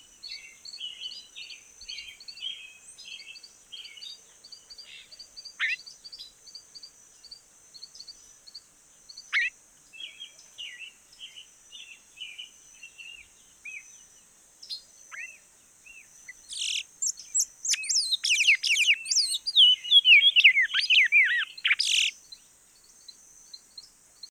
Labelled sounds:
Black-billed Seed Finch (Sporophila atrirostris)